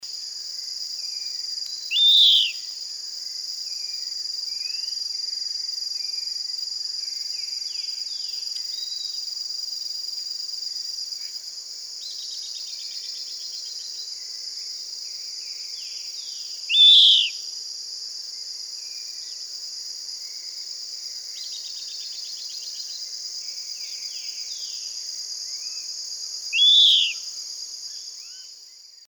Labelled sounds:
Yellow-bellied Elaenia (Elaenia flavogaster)
- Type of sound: call
- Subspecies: flavogaster
- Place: Iguazu National Park, Misiones, Argentina
- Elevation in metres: 175
- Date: 2002-11-19 06:20
- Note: Open area near the falls